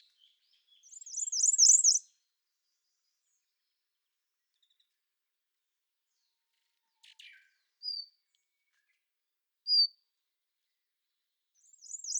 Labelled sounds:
Ijima's Leaf Warbler (Phylloscopus ijimae)